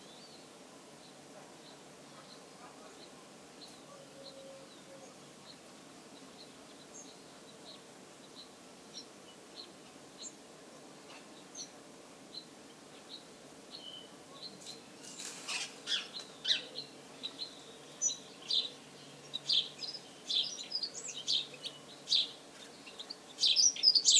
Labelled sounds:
Red Crossbill (Loxia curvirostra)
- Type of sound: call, flight call
- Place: Knott End-on-Sea, Fylde, Lancashire, England, United Kingdom
- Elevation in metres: 0
- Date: 2021-04-03 07:47
- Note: N4. Recorded using a Sony PCM-M10 digital audio recorder. Edited using Audacity; high pass filter